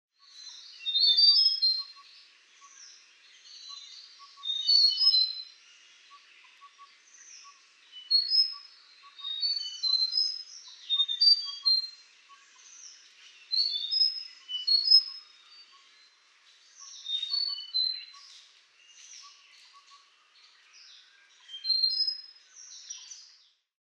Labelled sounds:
Yellow-bellied Warbler (Abroscopus superciliaris)
- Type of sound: song
- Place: Eagle Nest, Sessni area and lower, Arrunachal Pradesh, India
- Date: 2018-04-02 07:00